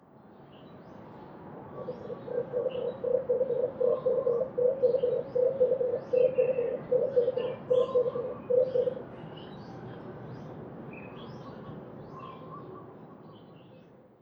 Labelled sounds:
Red Collared Dove (Streptopelia tranquebarica)
- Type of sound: song
- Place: Ban Vatnak, Vientiane Prefecture, Laos
- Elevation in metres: 180
- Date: 2020-10-24 06:30